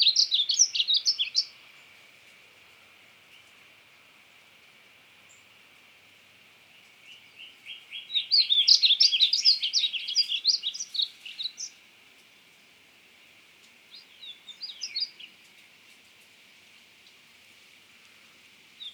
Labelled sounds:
Painted Bunting (Passerina ciris)